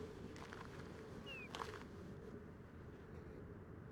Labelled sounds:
Bar-tailed Lark (Ammomanes cinctura)
- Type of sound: call
- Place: Location Jebel Towki - northern Wadi, Saudi Arabia
- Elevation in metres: 600
- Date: 2022-12-07 11:00